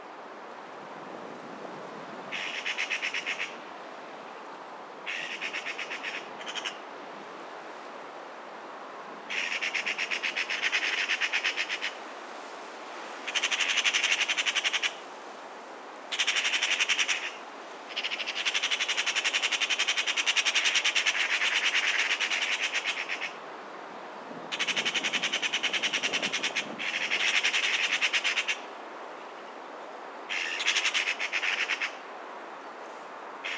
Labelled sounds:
Eurasian Magpie (Pica pica)
- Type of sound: call
- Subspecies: pica
- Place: Mercantour National Park (near Breil-sur-Roya), Alpes-Maritimes, Provence-Alpes-Côte d'Azur, France
- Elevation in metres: 460
- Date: 2015-04-05 14:00
- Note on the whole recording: A group of 10+ birds in a garden, seemingly alarmed by the presence of a domestic cat on the ground High pass filter (500Hz, 6dB)